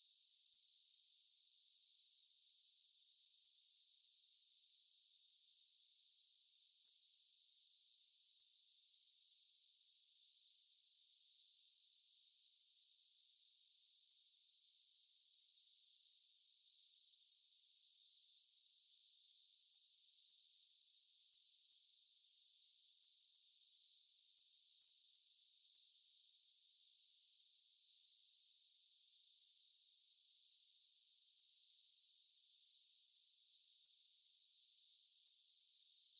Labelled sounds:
Eurasian Treecreeper (Certhia familiaris)
- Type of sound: call
- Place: Augsburg, Siebentischwald, Siebenbrunner Quellflur, Germany
- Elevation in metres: 500
- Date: 2012-12-06 08:00
- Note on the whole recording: in mixed forest by an open source vegetation - sound was trapped ...habi: '7.que-sou.west'